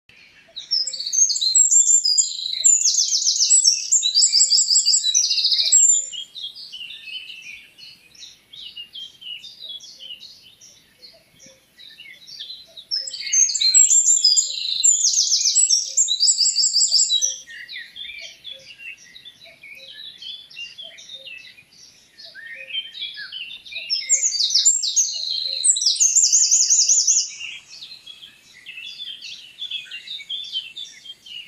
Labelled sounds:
Eurasian Wren (Troglodytes troglodytes)
- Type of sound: song
- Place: Dahme-Spreewald (near Heidesee), Brandenburg, Germany
- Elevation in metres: 30
- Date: 2015-06-10 04:20